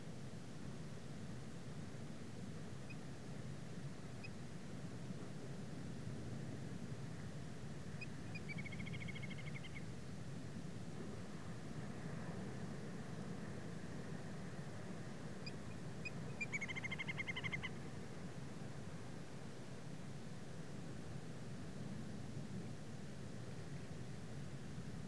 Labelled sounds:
Little Grebe (Tachybaptus ruficollis)
- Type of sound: nocturnal flight call
- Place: Ballyvoge, Cork, County Cork, Ireland
- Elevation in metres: 50
- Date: 2022-05-14 02:00